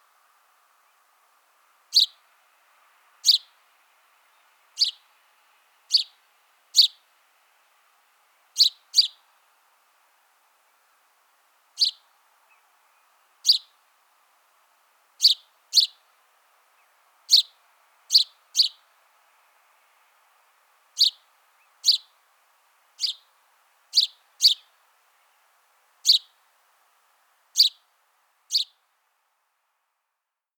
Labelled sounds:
House Sparrow (Passer domesticus)
- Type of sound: song